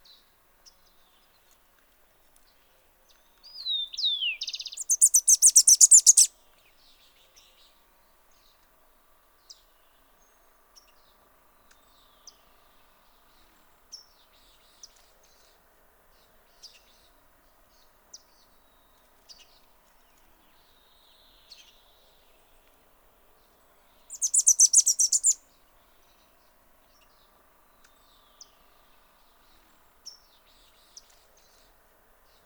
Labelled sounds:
Tamarugo Conebill (Conirostrum tamarugense)
- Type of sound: song